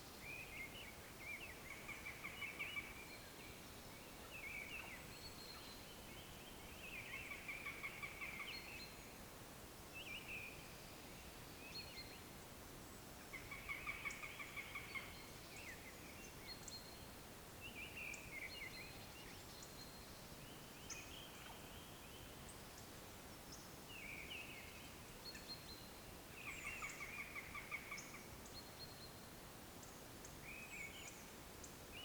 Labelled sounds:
Eurasian Jay (Garrulus glandarius)